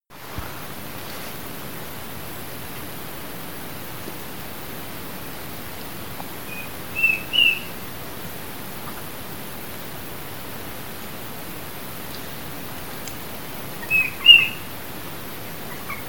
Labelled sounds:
Cundinamarca Antpitta (Grallaria kaestneri)
- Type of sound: song
- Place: Monterredondo, Cundinamarca, Colombia
- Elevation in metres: 2500
- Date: 2019-02-08 11:16